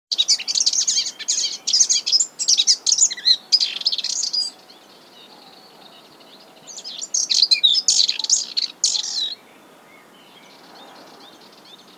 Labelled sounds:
Moltoni's Warbler (Curruca subalpina)
- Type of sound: song
- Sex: male
- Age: adult
- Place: Genoa, Metropolitan City of Genoa, Liguria, Italy
- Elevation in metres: 200
- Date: 2023-06-03 06:55